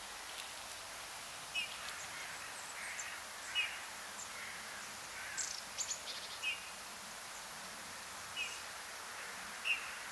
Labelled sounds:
Eurasian Bullfinch (Pyrrhula pyrrhula)
- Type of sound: call